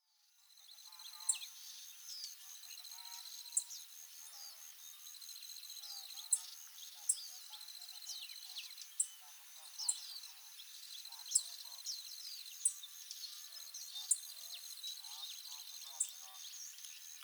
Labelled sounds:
Black-faced Bunting (Emberiza spodocephala)
- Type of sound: call
- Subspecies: sordida
- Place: Hat Kanxa, Vientiane Prefecture, Laos
- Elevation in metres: 170
- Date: 2023-03-04 07:30
- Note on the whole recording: Soft contact calls by 1-2 ind. while feeding in dense Mimosa bushes; low frequencies filtered to cancel out village loudspeaker in distance